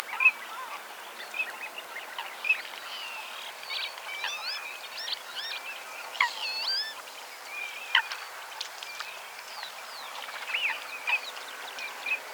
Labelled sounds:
Eurasian Teal (Anas crecca)
- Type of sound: call, song
- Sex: male
- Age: adult
- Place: Wetteraukreis (near Echzell), Darmstadt, Hessen, Germany
- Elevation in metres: 120
- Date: 2021-03-24 12:00